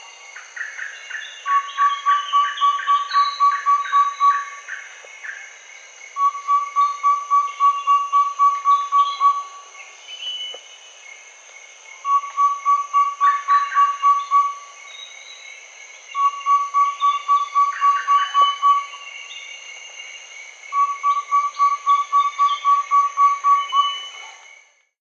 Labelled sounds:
White-spotted Flufftail (Sarothrura pulchra)
- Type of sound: song